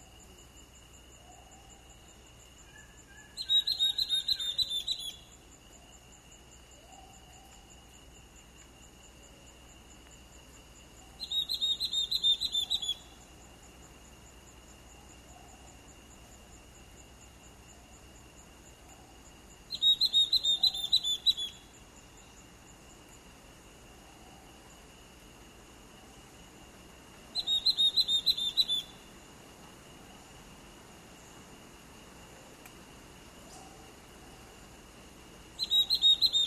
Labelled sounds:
Ferruginous-backed Antbird (Myrmoderus ferrugineus)
- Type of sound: song